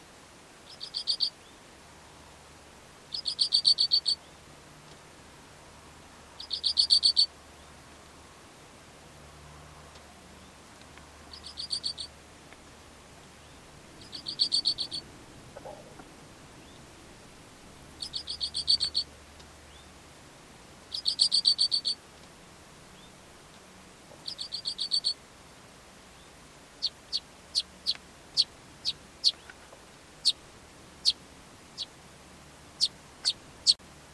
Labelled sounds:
Long-tailed Widowbird (Euplectes progne)
- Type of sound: song
- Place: Port Alfred, Western District, Eastern Cape, South Africa
- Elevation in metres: 40
- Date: 2017-11-05 09:30
- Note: Male bird seen singing from a small shrub surrounded by coarse grass at the edge of a dry pan in spring. The male was in full breeding plumage with the very long tail. Single note chirps in this clip, as well as the rapid short sequence of little chirps